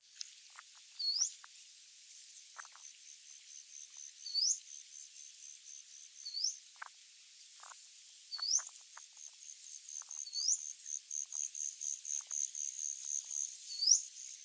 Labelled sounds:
Tytler's Leaf Warbler (Phylloscopus tytleri)
- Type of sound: call
- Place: Mullodi, Chikkamagaluru, Karnataka, India
- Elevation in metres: 1900
- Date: 2016-12-30 07:30